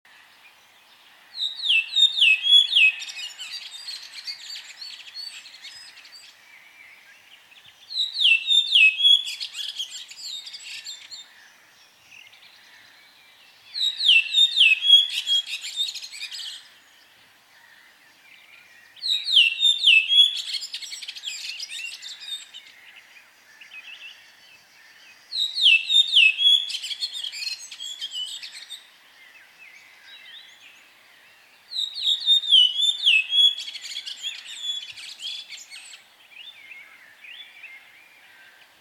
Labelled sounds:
Redwing (Turdus iliacus)
- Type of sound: song
- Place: Viurilanlahti, Salo, Finland
- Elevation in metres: 0
- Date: 2007-06-29